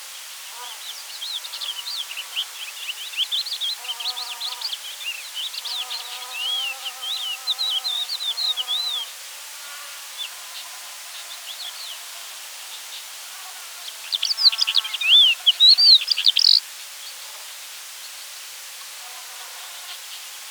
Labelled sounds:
Thekla's Lark (Galerida theklae)
- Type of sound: flight call, imitation, song
- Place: Tudela (near Ablitas), Navarra, Navarra, Spain
- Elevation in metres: 380
- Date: 2018-07-03 07:00